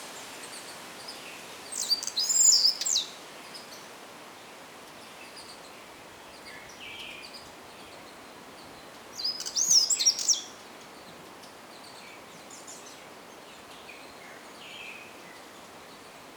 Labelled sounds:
Reunion Stonechat (Saxicola tectes)
- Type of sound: song
- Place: Saint-Philippe, Saint Pierre, France
- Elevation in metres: 70
- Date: 2014-11-01 14:00
- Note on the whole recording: Zoom H2n (Lo cut, 24/96). Audacity (High pass filter set at 500Hz, amplification with peak set at -6 dB)